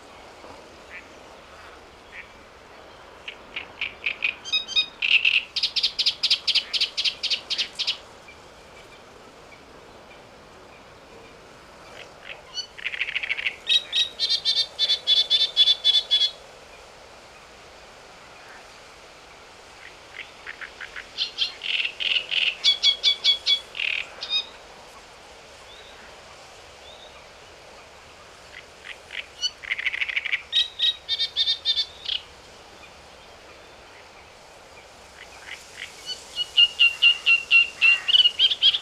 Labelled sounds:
Great Reed Warbler (Acrocephalus arundinaceus)
- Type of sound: song